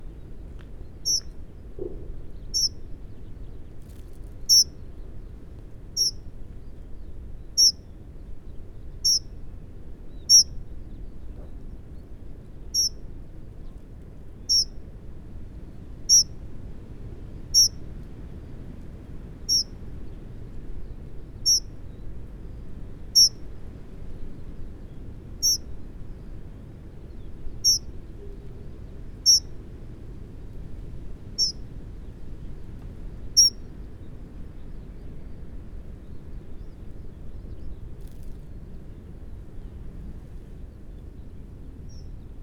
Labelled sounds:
Dunnock (Prunella modularis)
- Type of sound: call
- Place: Ryedale District (near Weaverthorpe), North Yorkshire, England, United Kingdom
- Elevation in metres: 90
- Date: 2015-03-04 08:14